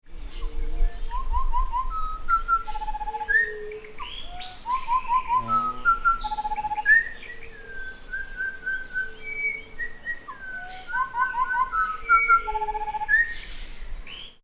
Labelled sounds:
Rufous-and-white Wren (Thryophilus rufalbus)
- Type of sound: duet, song
- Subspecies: cumanensis
- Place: Ecoparque los Besotes, Valledupar, Cesar, Colombia
- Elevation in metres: 1012
- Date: 2008-04-22 10:20